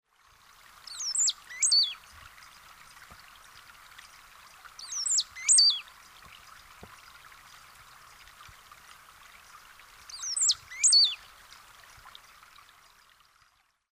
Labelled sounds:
Pampa Finch (Embernagra platensis)
- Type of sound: song
- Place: Água Doce, Água Doce, Santa Catarina, Brazil
- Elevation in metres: 1200
- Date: 2015-07-22 19:00